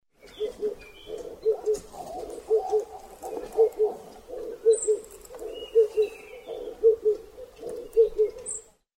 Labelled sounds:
Red-eyed Dove (Streptopelia semitorquata)
- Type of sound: song
- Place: Katcha camp area, Harenna Forest, Ethiopia
- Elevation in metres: 2400
- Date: 2011-02-05 17:45
- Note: Atypical song